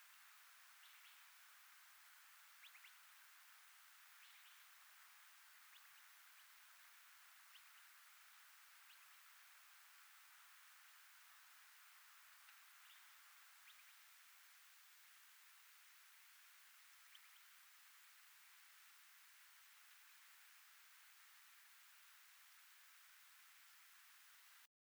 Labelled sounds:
Curve-billed Thrasher (Toxostoma curvirostre)